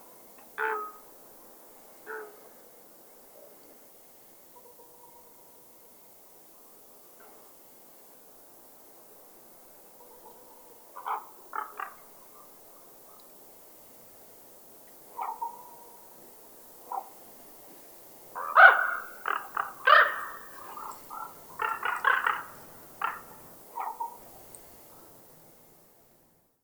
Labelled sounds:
Northern Raven (Corvus corax)